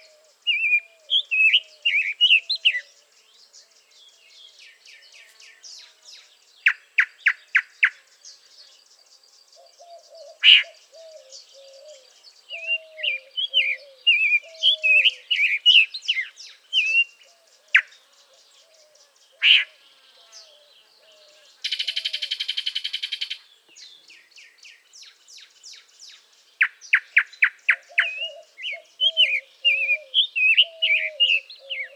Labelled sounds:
Summer Tanager (Piranga rubra)
- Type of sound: song